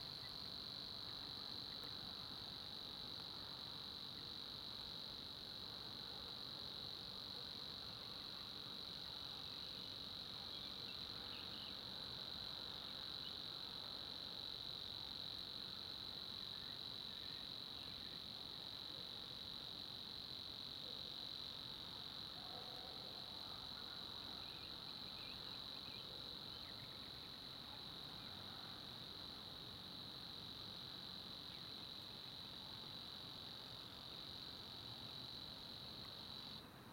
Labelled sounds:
Savi's Warbler (Locustella luscinioides)
- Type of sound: song
- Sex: male
- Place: Wrocław Voivodeship (near Wrocław), Wrocław, Województwo dolnośląskie, Poland
- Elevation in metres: 110
- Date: 2020-04-18 19:30
- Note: Call from reedbeds